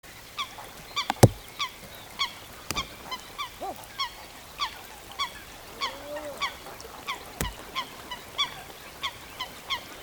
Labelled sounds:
Little Bittern (Ixobrychus minutus)
- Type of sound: song
- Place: Priyutnoye, Priyutnenskiy rayon, Respublika Kalmykiya, Russian Federation
- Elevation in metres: 20
- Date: 2017-04-14 07:00